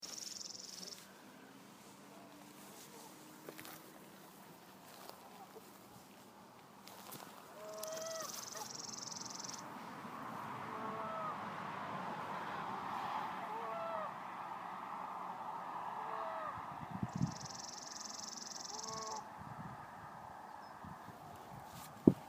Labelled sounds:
Chipping Sparrow (Spizella passerina)
- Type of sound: song
- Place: Julian, San Diego County, California, United States
- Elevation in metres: 1400
- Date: 2016-05-14 9:45